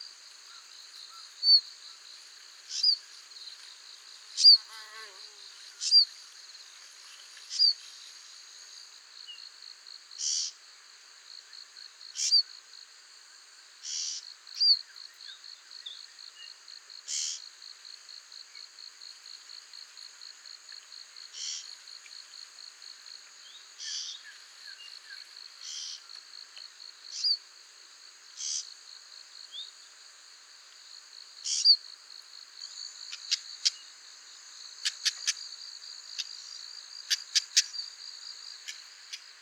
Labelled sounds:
Grey Bush Chat (Saxicola ferreus)
- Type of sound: call